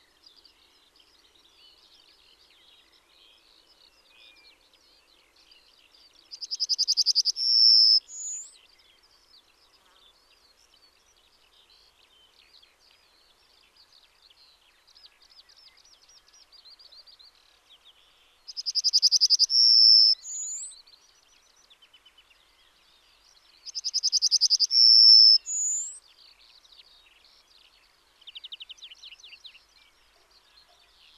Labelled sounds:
Yellowhammer (Emberiza citrinella)
- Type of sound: song